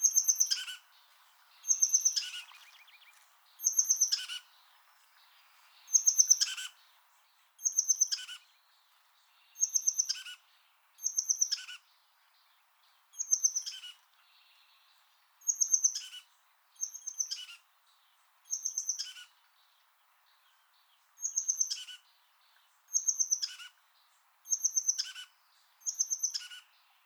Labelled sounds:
Oak Titmouse (Baeolophus inornatus)